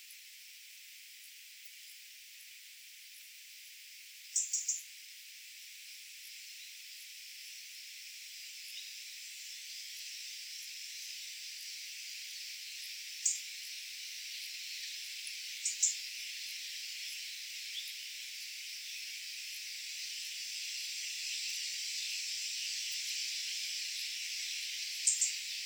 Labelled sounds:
European Robin (Erithacus rubecula)
- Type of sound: call